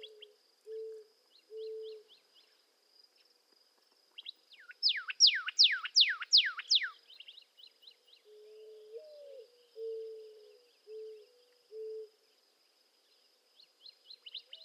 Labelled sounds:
Pyrrhuloxia (Cardinalis sinuatus)
- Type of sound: song